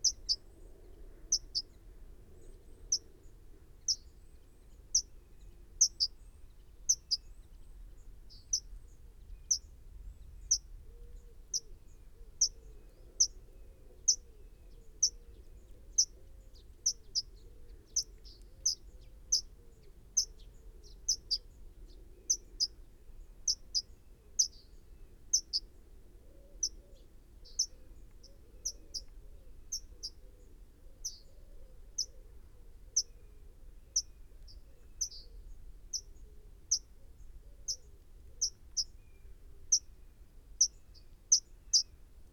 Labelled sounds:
Yellowhammer (Emberiza citrinella)
- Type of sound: call